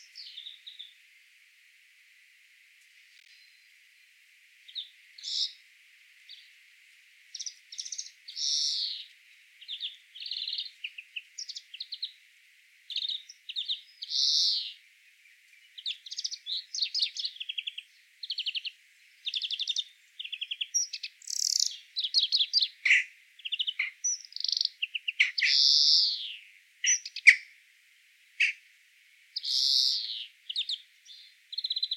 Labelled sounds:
European Greenfinch (Chloris chloris)
- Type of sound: song